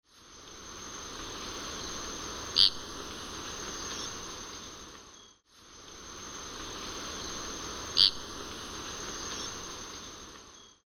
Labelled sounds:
Masked Tityra (Tityra semifasciata)
- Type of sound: call
- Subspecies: nigriceps
- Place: Santo Domingo: 'Tinalandia', Ecuador
- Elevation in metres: 850